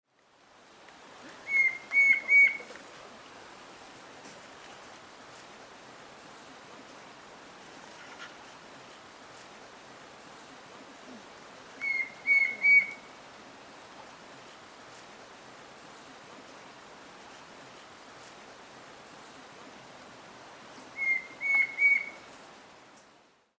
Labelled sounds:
White-bellied Antpitta (Grallaria hypoleuca)
- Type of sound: song
- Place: RE Cerro Plateado (west border) - Cordillera del Cóndor, Ecuador
- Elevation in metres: 2000
- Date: 2016-09-05 08:00